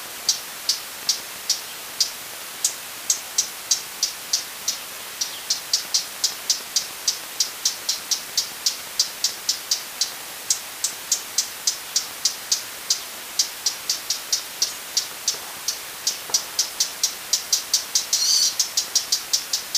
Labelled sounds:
Eurasian Blackcap (Sylvia atricapilla)
- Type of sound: call